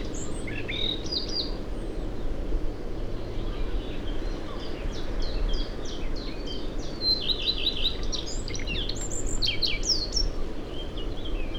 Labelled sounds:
Common Redstart (Phoenicurus phoenicurus)
- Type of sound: song